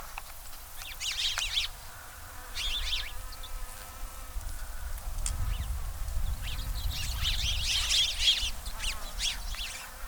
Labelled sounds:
Spanish Sparrow (Passer hispaniolensis)
- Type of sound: call
- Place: Poggiorsini, Città Metropolitana di Bari, Puglia, Italy
- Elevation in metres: 500
- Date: 2016-09-27 10:00